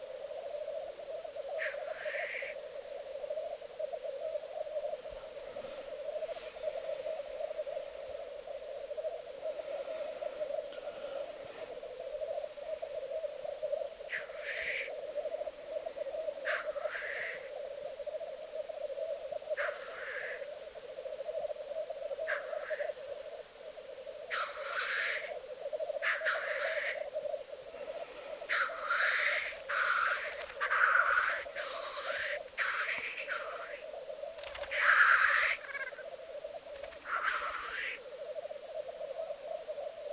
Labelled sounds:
Black Grouse (Lyrurus tetrix)
- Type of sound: lekking